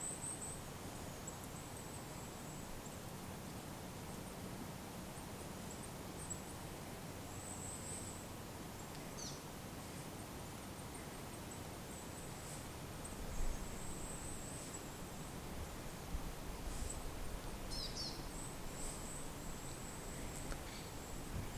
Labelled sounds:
Coal Tit (Periparus ater)
- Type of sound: call